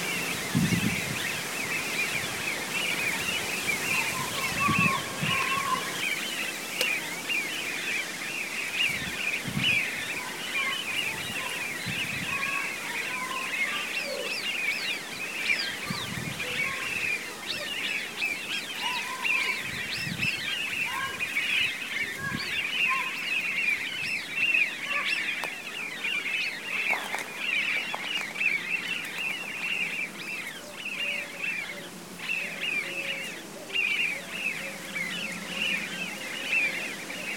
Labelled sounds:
Grey Hypocolius (Hypocolius ampelinus)
- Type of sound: call